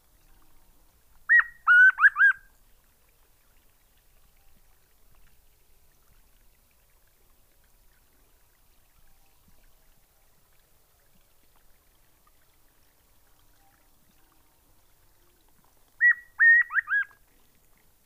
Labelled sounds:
Tawny Antpitta (Grallaria quitensis)
- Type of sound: song